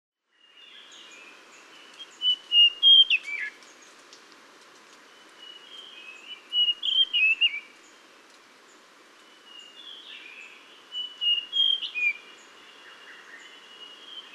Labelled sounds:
Olive-flanked Ground Robin (Cossypha anomala)
- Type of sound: song
- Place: Chowo forest, Nyika NP, Zambia
- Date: 2017-12-09 06:00